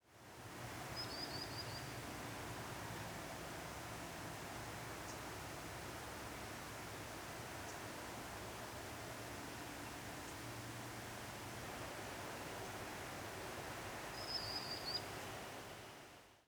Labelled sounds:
Common Sandpiper (Actitis hypoleucos)
- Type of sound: nocturnal flight call
- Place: Baix Ebre (near L'Ametlla de Mar), Tarragona, Catalunya, Spain
- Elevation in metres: 20
- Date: 2023-04-21 05:30